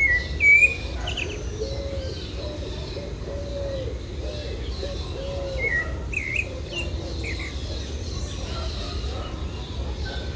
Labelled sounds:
Rufous-bellied Thrush (Turdus rufiventris)
- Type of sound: song